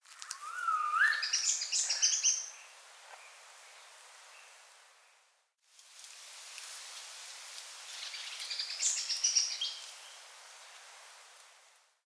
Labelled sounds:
Yellow-legged Flyrobin (Kempiella griseoceps)
- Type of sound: call
- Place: Iron Range NP, Queensland, Australia
- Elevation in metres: 40
- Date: 2013-07-22 17:30
- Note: Same bird as XC158312. Recorded along the Portland Roads Rd. Bird frequently seen, including yellow legs, also hovering around outer canopy. Habitat: tropical rainforest. Recording modified: high pass filtering (< 1000 Hz), noise removal, amplifying